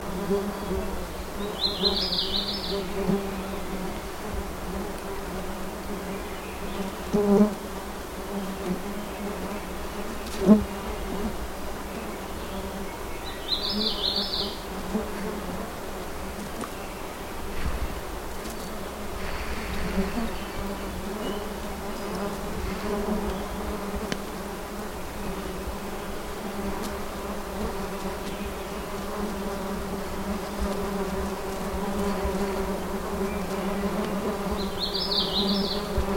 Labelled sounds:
Magnolia Warbler (Setophaga magnolia)
- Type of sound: song
- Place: Jefferson Notch, Coos Co., New Hampshire, United States
- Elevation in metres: 900
- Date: 2017-06-17 19:02
- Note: Recorded in boreal forest along the road near the carpark at the Caps Ridge Trailhead. Loads of black flies were buzzing around my head and are also audible. Arg. Equipment: Sony PCM-M10 recorder and a Sennheiser ME67 microphone. Edits: trimmed and normalized to -3 dB